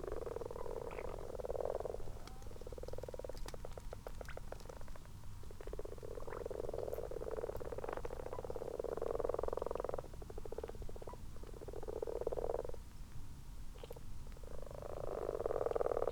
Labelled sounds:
Common Frog (Rana temporaria)
- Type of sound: advertisement call